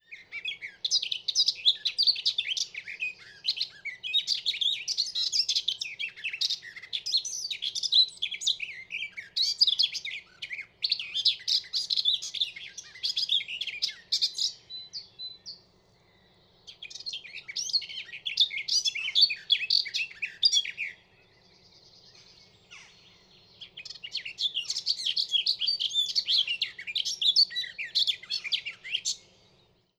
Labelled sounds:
Garden Warbler (Sylvia borin)
- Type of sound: song
- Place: Klyxen, Uppsala län, Sweden
- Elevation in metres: 10
- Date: 2019-05-27 06:00